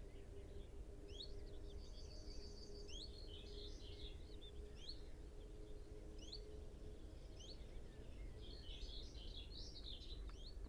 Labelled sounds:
Common Chiffchaff (Phylloscopus collybita)